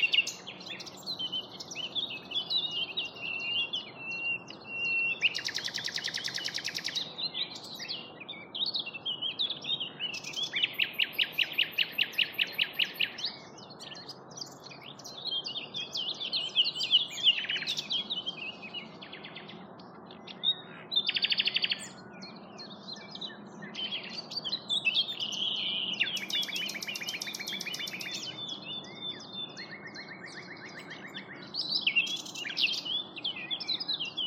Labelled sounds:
Common Nightingale (Luscinia megarhynchos)
- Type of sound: song